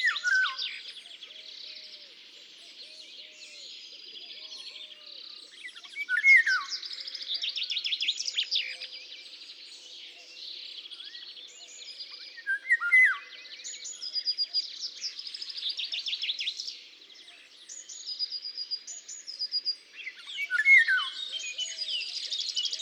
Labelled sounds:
Eurasian Golden Oriole (Oriolus oriolus)
- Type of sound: song